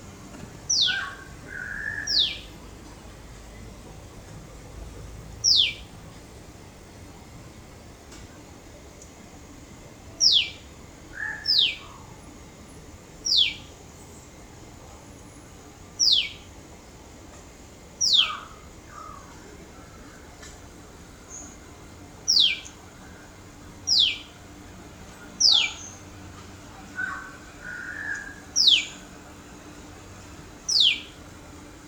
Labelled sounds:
Common Tailorbird (Orthotomus sutorius)
- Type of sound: call
- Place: IIT Madras, Chennai, Tamil Nadu, India
- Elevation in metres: 10
- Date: 2018-09-03 13:00